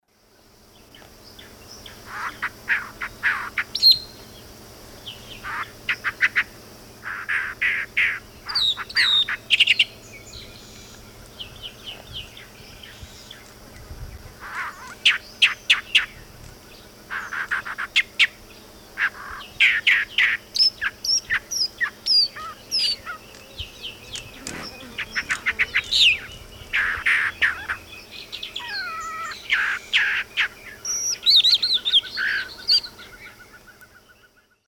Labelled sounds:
Long-tailed Mockingbird (Mimus longicaudatus)
- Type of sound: song
- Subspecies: albogriseus
- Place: Loja: SW of Zapotillo, Ecuador
- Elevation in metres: 150